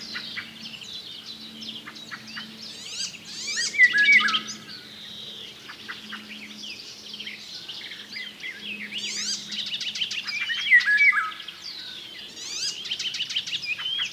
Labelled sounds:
Eurasian Golden Oriole (Oriolus oriolus)
- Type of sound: song